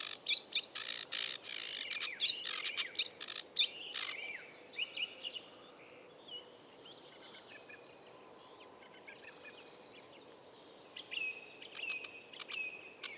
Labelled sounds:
Sedge Warbler (Acrocephalus schoenobaenus)
- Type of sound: song